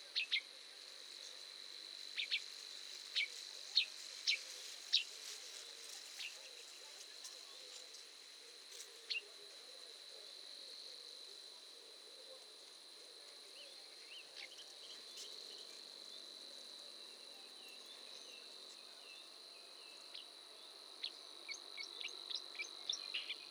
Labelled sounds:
Marsh Warbler (Acrocephalus palustris)
- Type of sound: song